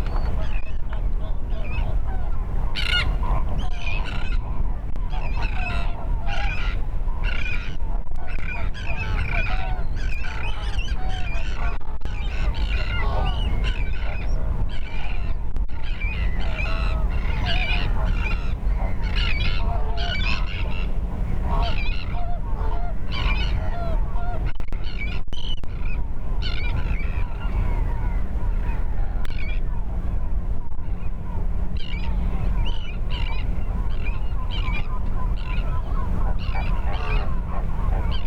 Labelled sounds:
Sandwich Tern (Thalasseus sandvicensis)